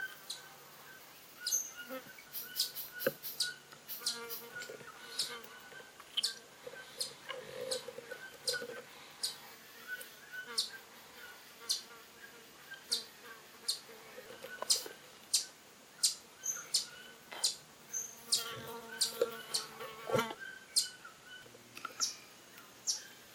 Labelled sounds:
Fork-tailed Woodnymph (Thalurania furcata)
- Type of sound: call
- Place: Sinop, Cascalheiras - Mato Grosso, Brazil
- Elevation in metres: 340
- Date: 2022-09-18 9:02